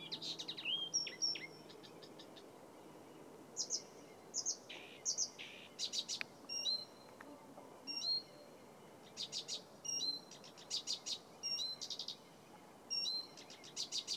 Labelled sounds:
Blyth's Reed Warbler (Acrocephalus dumetorum)
- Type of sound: song